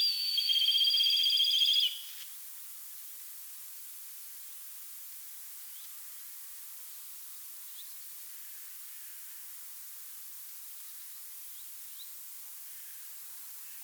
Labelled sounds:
Black Kite (Milvus migrans)